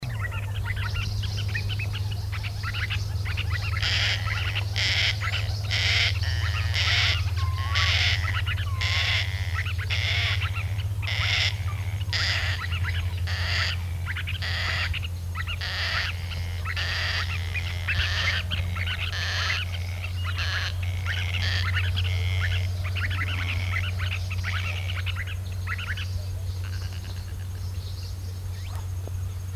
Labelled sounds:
Masked Water Tyrant (Fluvicola nengeta)
- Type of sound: call, calls
- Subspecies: atripennis
- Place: Manabí: La Segua marsh (Chone lakes), Ecuador
- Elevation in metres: 18
- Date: 2015-03-25 10:45